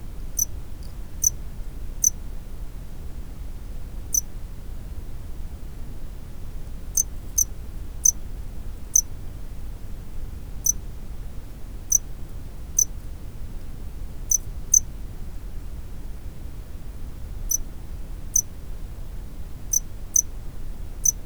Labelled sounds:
Ectatoderus argentatus
- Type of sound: calling song
- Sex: male
- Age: adult
- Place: Nakhon Ratchasima, Khao Yai, Nam Tok Pakluai Mai (Orchid waterfall), Thailand
- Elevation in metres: 650
- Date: 1995-05-05 04:00
- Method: studio recording
- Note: Filename: 2522_3mo.wav; light: dark; tape no.: D31; filter: cut below 500 Hz